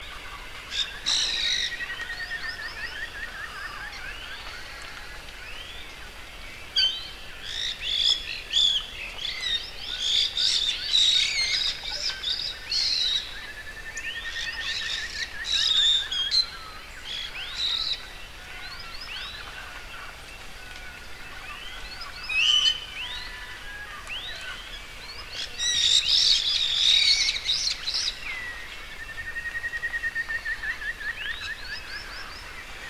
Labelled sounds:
White-bellied Parrot (Pionites leucogaster)
- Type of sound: call
- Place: Rio Cristalino Jungle Lodge, Mato Grosso, Brazil
- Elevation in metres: 200
- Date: 2005-07-24 06:15
- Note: ID certainty 100%. (Archiv. tape 374 side A track 20 seq. A)